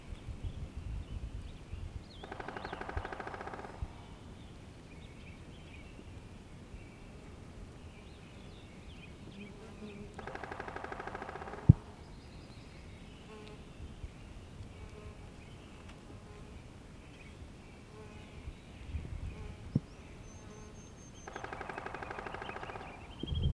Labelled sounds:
American Three-toed Woodpecker (Picoides dorsalis)
- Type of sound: drumming
- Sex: female
- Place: Logging Creek Area GNP, Flathead County, Montana, United States
- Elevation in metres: 1000
- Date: 2016-06-18 13:47